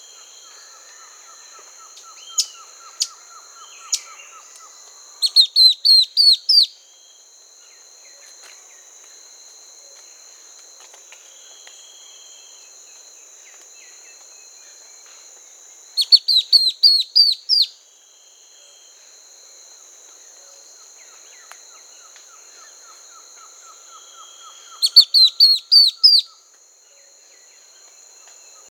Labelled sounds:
Black-throated Antbird (Myrmophylax atrothorax)